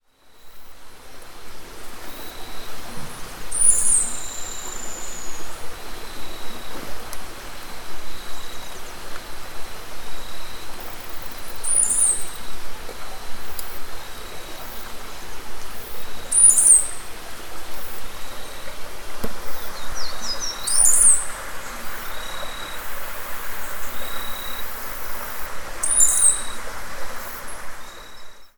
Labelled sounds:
Uniform Finch (Haplospiza unicolor)
- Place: Parque Nacional Iguazú. RN 101., Argentina
- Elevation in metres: 240
- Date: 2021-06-11 09:30